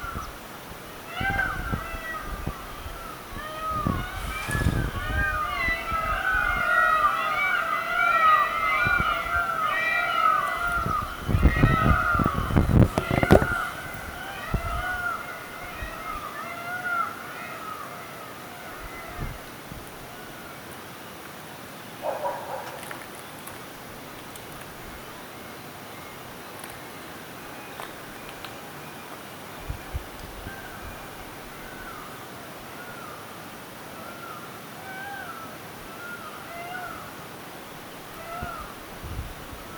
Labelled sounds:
Indian Peafowl (Pavo cristatus)
- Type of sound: song